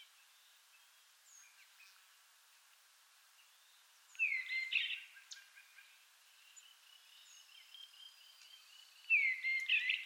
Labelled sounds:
Eastern Bluebird (Sialia sialis)
- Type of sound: song